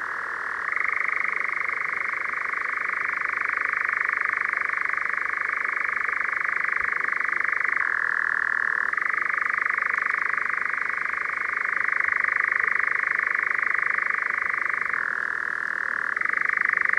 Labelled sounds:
European Nightjar (Caprimulgus europaeus)
- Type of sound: song